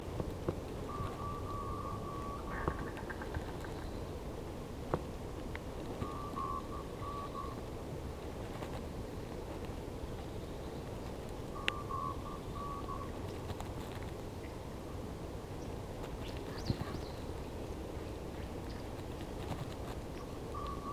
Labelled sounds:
Common Merganser (Mergus merganser)
- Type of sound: Display
- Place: Tyresta National Park, Sweden
- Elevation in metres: 40
- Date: 2012-03-20
- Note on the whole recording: 3 male bird and 2 female birds present together